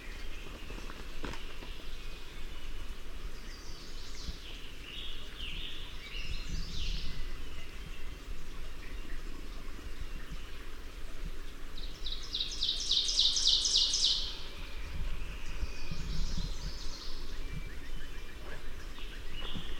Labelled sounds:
Ovenbird (Seiurus aurocapilla)
- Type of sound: song